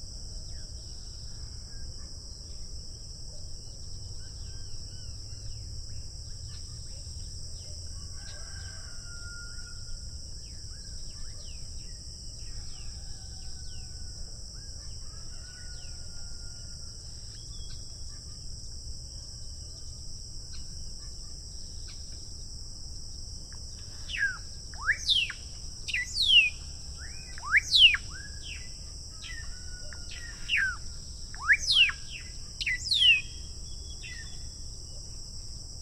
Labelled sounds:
Melodious Blackbird (Dives dives)
- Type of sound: song